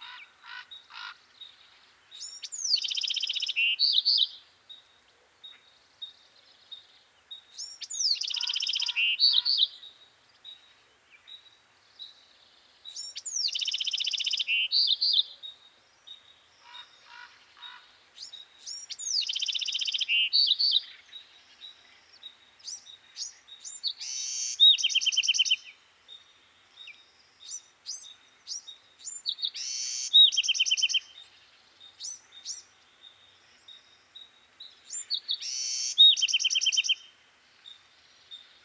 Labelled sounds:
Bewick's Wren (Thryomanes bewickii)